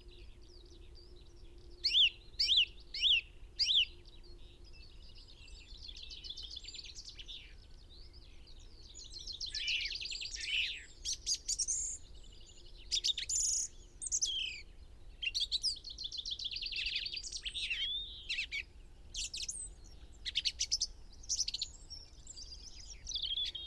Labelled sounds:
Song Thrush (Turdus philomelos)
- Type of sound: song